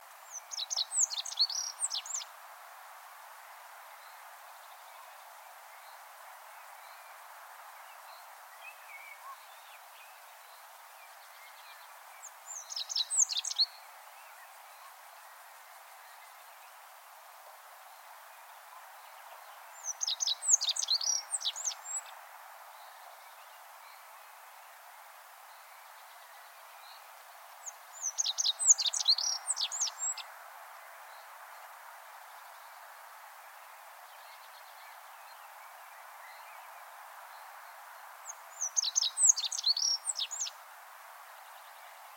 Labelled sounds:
Rock Bunting (Emberiza cia)
- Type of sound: song
- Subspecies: cia
- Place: Salgesch, Leuk, Wallis, Switzerland
- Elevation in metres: 850
- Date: 2017-06-03 17:05